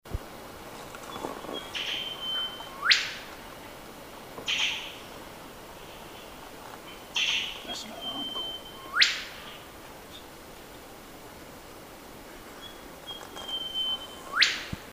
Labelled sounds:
Painted Quail-thrush (Cinclosoma ajax)
- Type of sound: song
- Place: Varirata National Park, National Capital District, Papua New Guinea
- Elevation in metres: 700
- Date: 2009-07-01 09:00